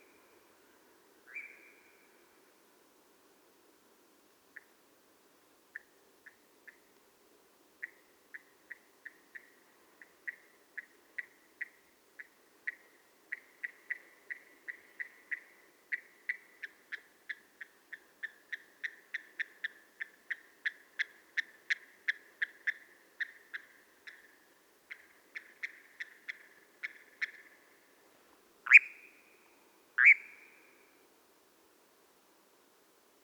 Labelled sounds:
European Nightjar (Caprimulgus europaeus)